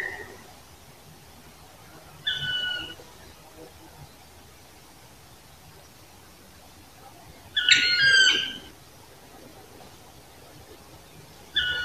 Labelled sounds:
Black Woodpecker (Dryocopus martius)